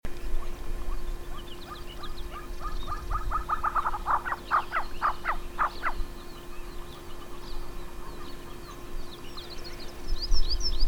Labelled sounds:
Tibetan Snowcock (Tetraogallus tibetanus)
- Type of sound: song
- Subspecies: przewalskii
- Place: Balang Shan Pass, Sichuan, China
- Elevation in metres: 4400
- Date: 2012-06-02 08:30
- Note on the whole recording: Calling from the top of a high ridge